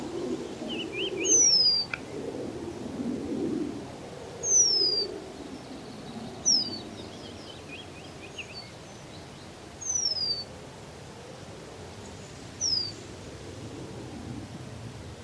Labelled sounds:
Eurasian Penduline Tit (Remiz pendulinus)
- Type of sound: call
- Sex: male
- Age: adult
- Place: Amsterdam, Amsterdam, Noord-Holland, Netherlands
- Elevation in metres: 0
- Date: 1993-05-23 09:00
- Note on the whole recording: Male calling near unfinished nest